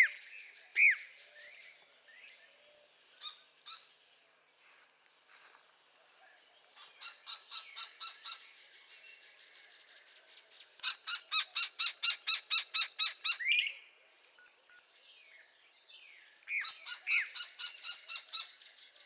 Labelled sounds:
Brown-crested Flycatcher (Myiarchus tyrannulus)
- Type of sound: call